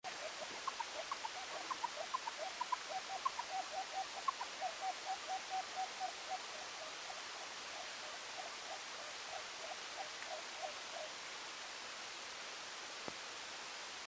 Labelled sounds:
Least Seedsnipe (Thinocorus rumicivorus)
- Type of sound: song
- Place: Estacion Biologica Juan Mazar Barnett, Lago Buenos Aires, Santa Cruz, Argentina
- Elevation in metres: 700
- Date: 2018-01-02 00:30
- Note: Presumed courtship display song, distance ~50-100ft but hard to say because the call seems to get quieter the closer I get